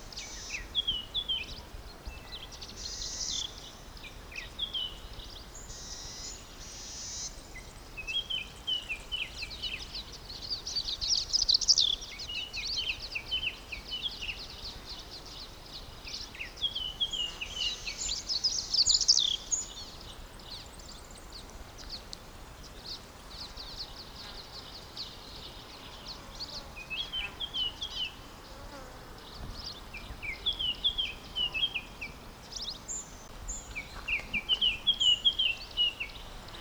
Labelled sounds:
Cape Grassbird (Sphenoeacus afer)
- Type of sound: call